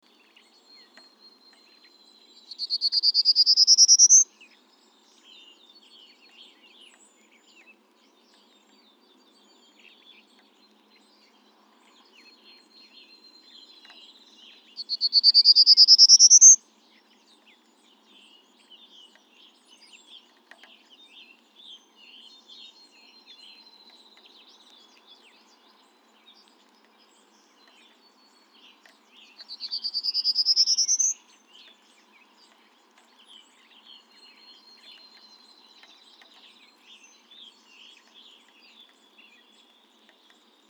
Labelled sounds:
Prairie Warbler (Setophaga discolor)
- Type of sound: song
- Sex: male
- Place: Campton Forest Preserve, Kane County, Illinois, United States
- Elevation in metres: 260
- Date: 2019-06-04 06:18
- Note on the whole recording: Some light interference from rain